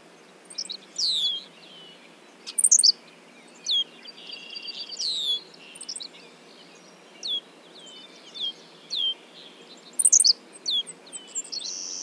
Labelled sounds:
Henslow's Sparrow (Centronyx henslowii)
- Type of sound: song